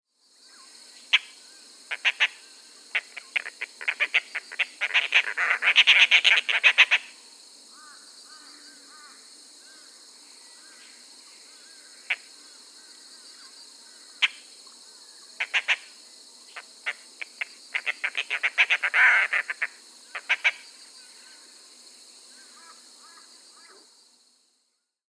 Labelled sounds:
Oriental Dollarbird (Eurystomus orientalis)
- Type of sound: call
- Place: Georgetown, Etheridge Shire, Queensland, Australia
- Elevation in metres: 260
- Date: 2022-02-01 08:30